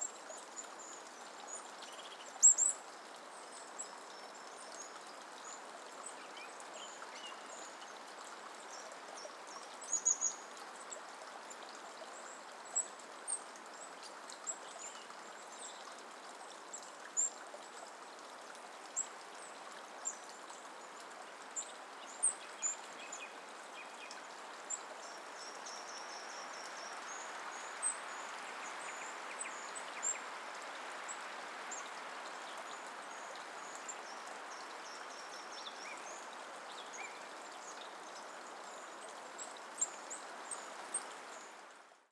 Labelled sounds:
Coal Tit (Periparus ater)
- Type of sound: call